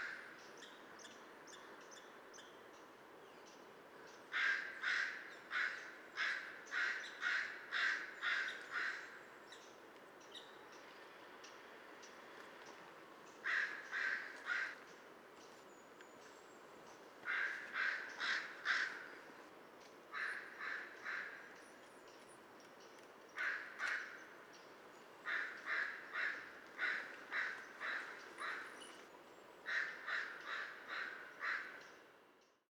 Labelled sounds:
American Crow (Corvus brachyrhynchos)
- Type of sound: call